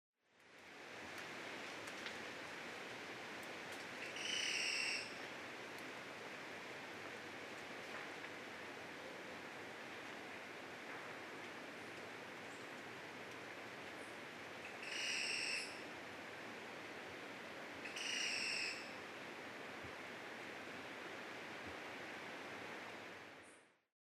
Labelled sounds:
Snethlage's Tody-Tyrant (Hemitriccus minor)
- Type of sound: song
- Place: Estrada da Mineradora Sinop, Mato Grosso, Brazil
- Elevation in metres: 320
- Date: 2016-07-31 08:00